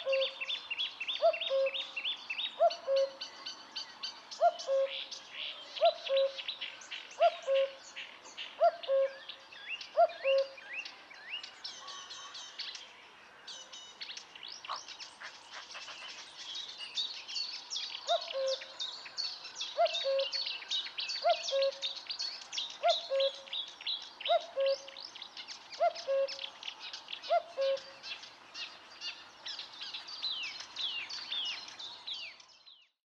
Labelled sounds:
Common Cuckoo (Cuculus canorus)
- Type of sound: song